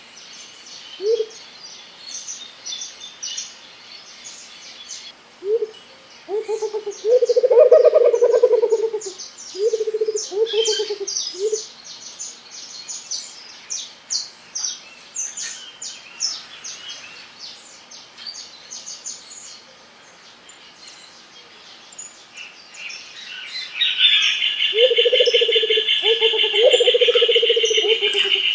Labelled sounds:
Amazonian Motmot (Momotus momota)
- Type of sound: call, song
- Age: adult
- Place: Reserva do Setor Sítio de Recreio Caraíbas-Goiânia, Goiás, Brazil
- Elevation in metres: 750
- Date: 2021-12-26 7:24